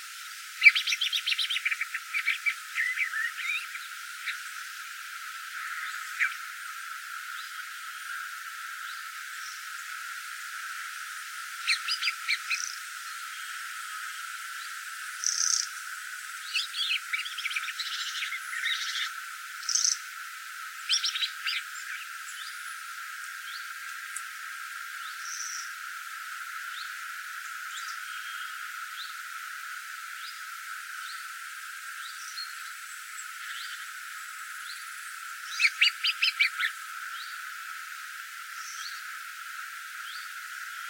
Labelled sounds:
Common Blackbird (Turdus merula)
- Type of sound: subsong